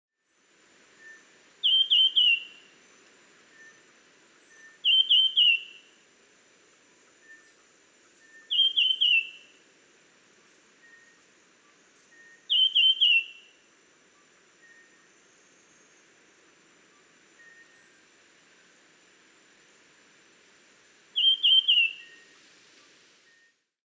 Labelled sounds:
White-breasted Wood Wren (Henicorhina leucosticta)
- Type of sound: song
- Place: Cerro Azul area, Panama
- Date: 2015-02-23 16:00